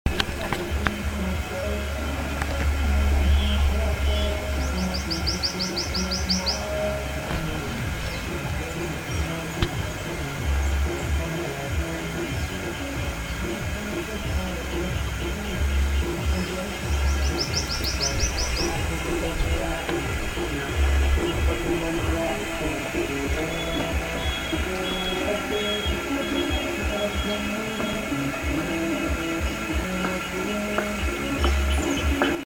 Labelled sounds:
Tropical Gnatcatcher (Polioptila plumbea)
- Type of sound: song
- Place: Quinchia, Departamento de Risaralda, Colombia
- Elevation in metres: 1650
- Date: 2012-07-21 06:59